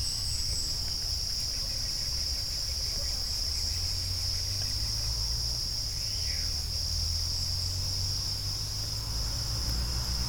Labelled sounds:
Philippine Pygmy Woodpecker (Yungipicus maculatus)
- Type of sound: call